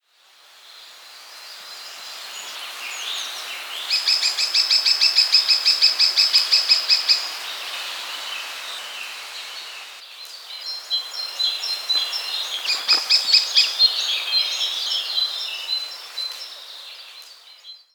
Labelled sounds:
Lesser Spotted Woodpecker (Dryobates minor)
- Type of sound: call
- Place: Marsicovetere, Potenza, Basilicata, Italy
- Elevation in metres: 1200
- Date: 2016-05-15 12:00